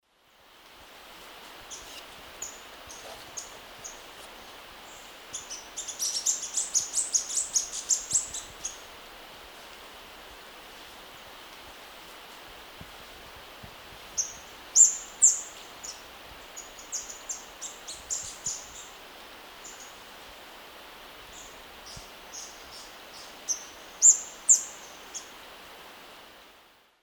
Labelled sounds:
Orange-crested Flycatcher (Myiophobus phoenicomitra)
- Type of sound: call, song
- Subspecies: phoenicomitra
- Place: Zamora-Chinchipe: Río Bombuscaro, Ecuador
- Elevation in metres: 1000